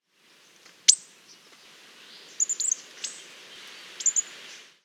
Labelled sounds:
Western Thornbill (Acanthiza inornata)
- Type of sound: call
- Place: Congelin Dam, Dryandra Woodland, Western Australia, Australia
- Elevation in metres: 280
- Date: 2017-07-25 07:30
- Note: Various calls